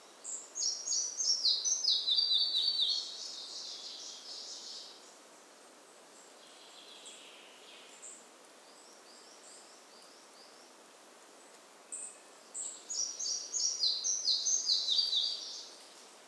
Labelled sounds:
Red-breasted Flycatcher (Ficedula parva)
- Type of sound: song